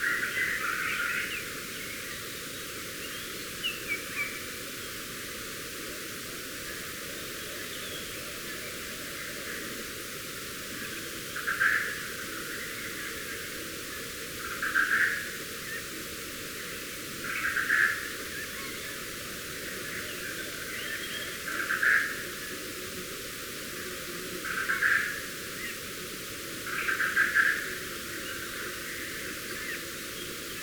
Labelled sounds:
Little Greenbul (Eurillas virens)
- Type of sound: song